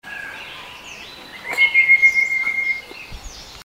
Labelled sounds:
Rufous-fronted Babbler (Stachyridopsis rufifrons)
- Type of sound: song
- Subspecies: obscura
- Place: Hellfire Pass, Kanchanaburi, Thailand
- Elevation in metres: 200
- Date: 2012-01-27